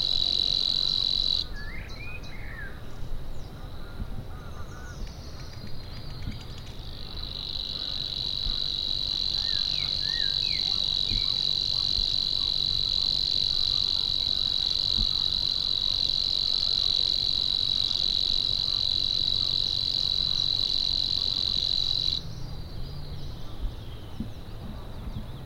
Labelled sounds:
Savi's Warbler (Locustella luscinioides)
- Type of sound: song